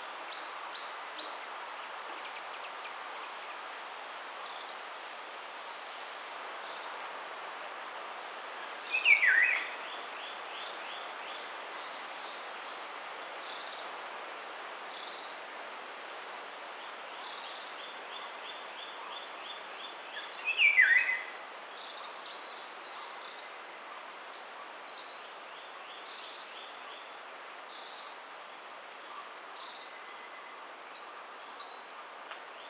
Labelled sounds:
Maroon Oriole (Oriolus traillii)
- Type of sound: song